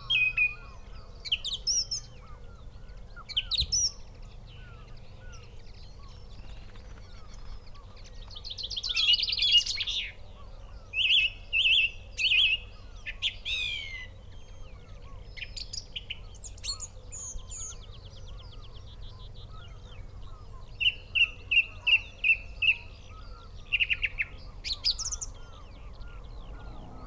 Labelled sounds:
Song Thrush (Turdus philomelos)
- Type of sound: song